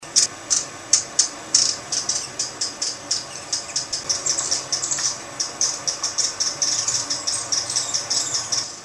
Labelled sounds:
Rufous-tailed Hummingbird (Amazilia tzacatl)
- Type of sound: call
- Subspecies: jucunda
- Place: Tandayapa Bird Lodge, Tandayapa Valley, Pichincha, Ecuador
- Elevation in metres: 1500
- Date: 2007-01-15
- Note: Buzzy call around feeder